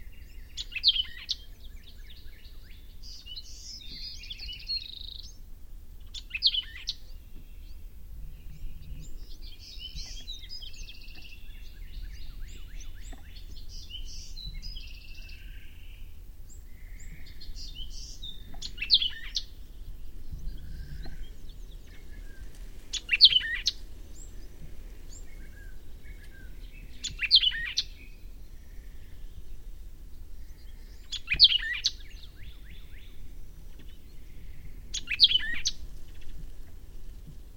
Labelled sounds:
White-eyed Vireo (Vireo griseus)
- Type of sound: song